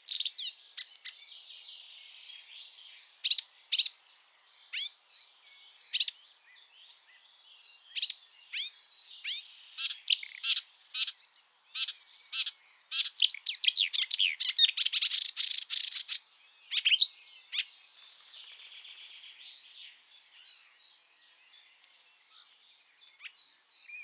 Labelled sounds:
Marsh Warbler (Acrocephalus palustris)
- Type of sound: song